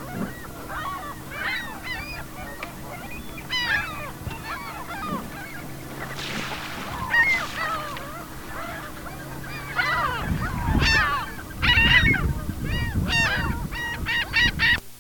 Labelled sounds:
Ring-billed Gull (Larus delawarensis)
- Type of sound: call